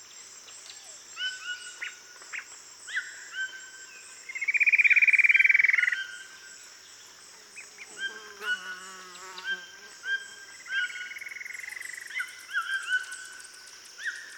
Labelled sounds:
Spot-backed Antwren (Herpsilochmus dorsimaculatus)